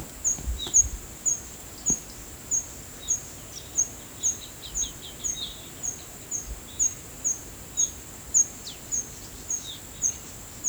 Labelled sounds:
Red Avadavat (Amandava amandava)
- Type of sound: subsong
- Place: Dakshina Kannada (near Moodushedde), Mysore Division, Karnataka, India
- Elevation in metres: 110
- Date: 2023-12-17 07:30